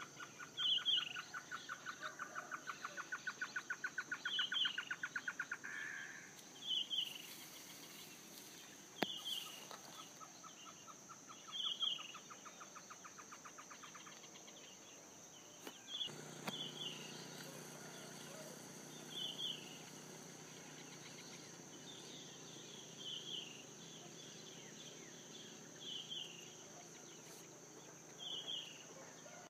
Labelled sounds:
Great Antshrike (Taraba major)
- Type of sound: song